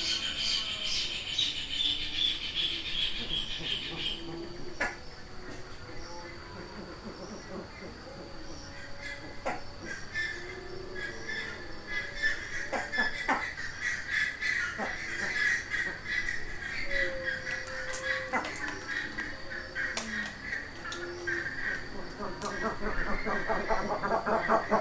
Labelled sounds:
Buff-necked Ibis (Theristicus caudatus)
- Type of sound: dawn song